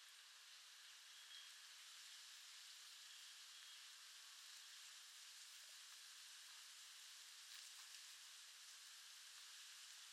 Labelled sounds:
Northern Beardless Tyrannulet (Camptostoma imberbe)
- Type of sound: call